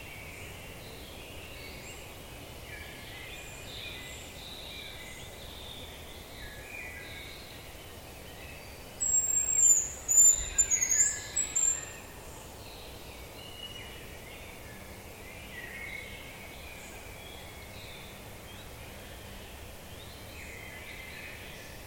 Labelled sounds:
Hazel Grouse (Tetrastes bonasia)
- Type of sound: song